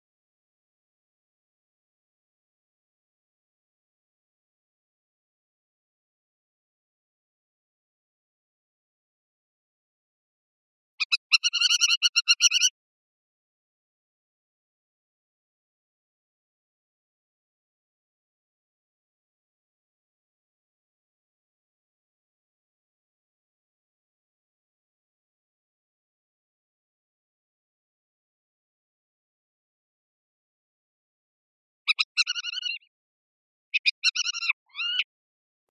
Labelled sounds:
Capped Wheatear (Oenanthe pileata)
- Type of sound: subsong